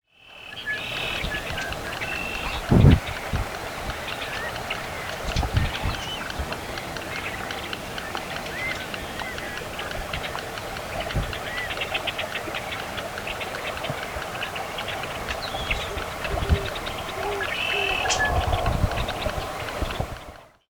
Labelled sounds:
Yellow Rail (Coturnicops noveboracensis)
- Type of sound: song
- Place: Monte Vista NWR, Rio Grande Co., Colorado, United States
- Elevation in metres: 2300
- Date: 2022-07-23 6:00